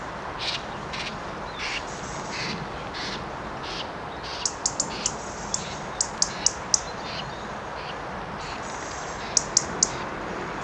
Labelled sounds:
Common Snipe (Gallinago gallinago)
- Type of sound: flight call
- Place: Gif-sur-Yvette, Essonne, Île-de-France, France
- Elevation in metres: 60
- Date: 2019-10-31 18:00